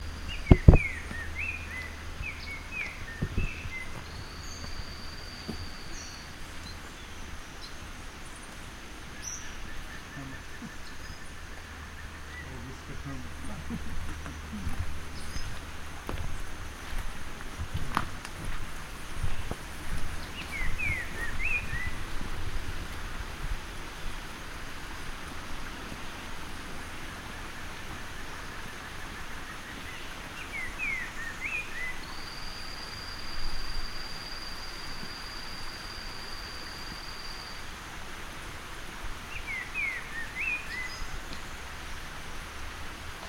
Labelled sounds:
Slate-colored Grosbeak (Saltator grossus)
- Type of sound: song
- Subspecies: saturatus
- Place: Reserva Buenaventura (eastern access track), Piñas, El Oro, Ecuador
- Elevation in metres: 750
- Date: 2020-02-12 08:13